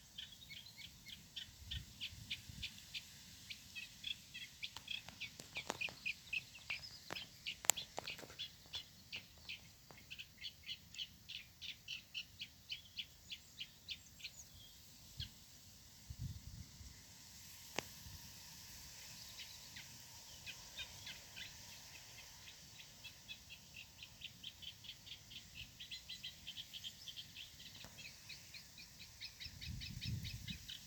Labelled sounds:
Eurasian Reed Warbler (Acrocephalus scirpaceus)